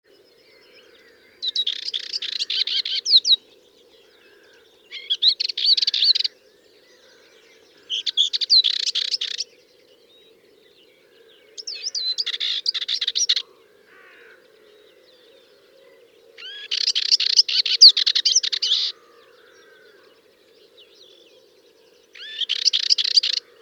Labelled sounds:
Dartford Warbler (Curruca undata)
- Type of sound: song
- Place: Kelling Heath, Norfolk, United Kingdom
- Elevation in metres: 30
- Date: 2014-06-03 05:09